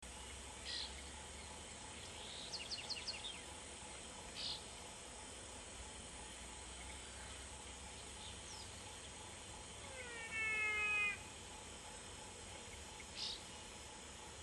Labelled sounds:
Southern Rough-winged Swallow (Stelgidopteryx ruficollis)
- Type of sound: call
- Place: near Minas, Lavalleja, Uruguay
- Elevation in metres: 00
- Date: 2006-10-07 8:20